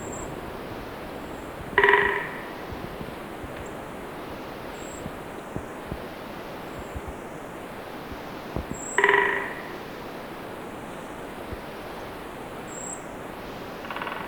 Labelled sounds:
Great Spotted Woodpecker (Dendrocopos major)
- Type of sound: drumming
- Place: Fiby Urskog, Uppland, Sweden
- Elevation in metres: 60
- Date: 1996-01-27